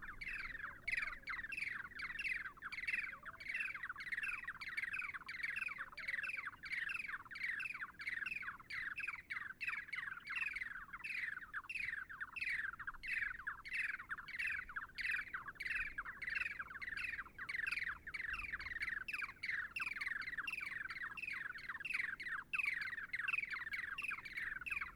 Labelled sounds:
Yellow-breasted Barbet (Trachyphonus margaritatus)
- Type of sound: song